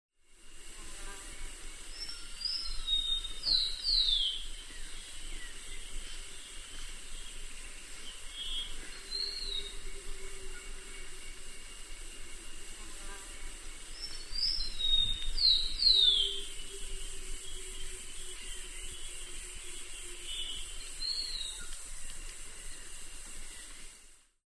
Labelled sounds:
White-breasted Nigrita (Nigrita fusconotus)
- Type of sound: song
- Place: Nyamibe Forest (Bonkro), Ghana
- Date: 2022-03-21 11:00